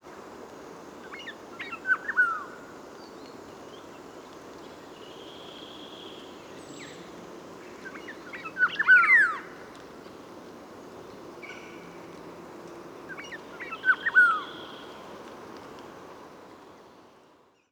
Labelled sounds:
Slender-billed Oriole (Oriolus tenuirostris)
- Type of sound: song
- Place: Da Lat area, Lam Dong Province, Vietnam
- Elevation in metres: 1500
- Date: 2013-01-06 08:44